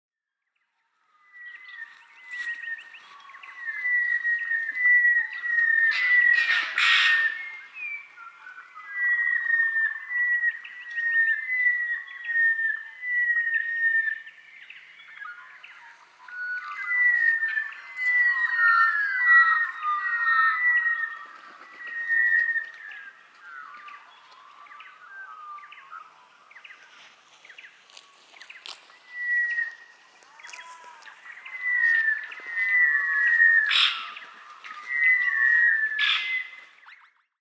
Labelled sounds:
White-winged Chough (Corcorax melanorhamphos)
- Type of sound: call
- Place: Capertee National Park, NSW, Australia
- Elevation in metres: 440
- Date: 2015-08-21 08:30
- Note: Typical whistles and rasping calls from a group